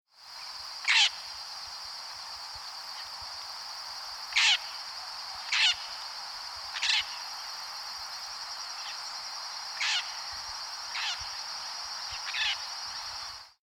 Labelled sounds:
Bronze-winged Parrot (Pionus chalcopterus)